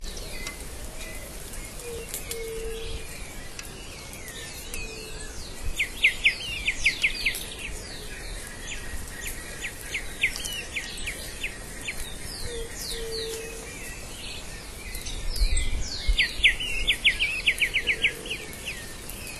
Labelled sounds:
White-winged Becard (Pachyramphus polychopterus)
- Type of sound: song
- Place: am Uruguay Arroyo Mataojo -Salto
- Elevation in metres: 50
- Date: 2010-11-28